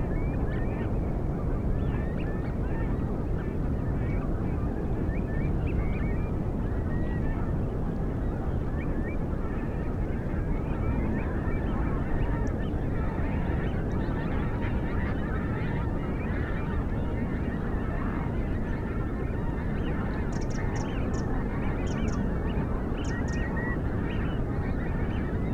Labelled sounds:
Pink-footed Goose (Anser brachyrhynchus)